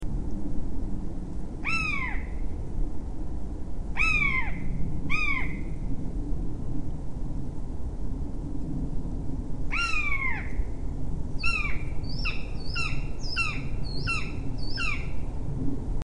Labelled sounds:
Common Buzzard (Buteo buteo)
- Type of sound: call
- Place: Bagmere Nature Reserve, Cheshire, United Kingdom
- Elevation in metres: 70
- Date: 2018-03-18 17:30